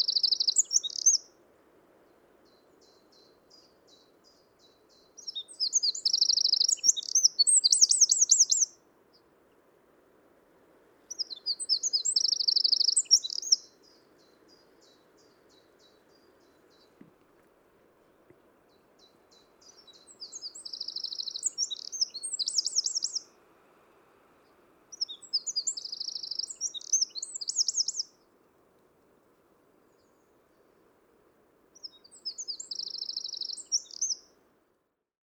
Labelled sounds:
Eurasian Wren (Troglodytes troglodytes)
- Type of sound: song